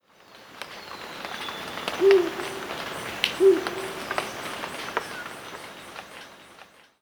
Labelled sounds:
Barred Eagle-Owl (Bubo sumatranus)
- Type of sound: song
- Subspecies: tenuifasciatus
- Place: Rainforest Discovery Centre, Sandakan, Sabah, Malaysia
- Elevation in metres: 50
- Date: 2017-12-24 05:45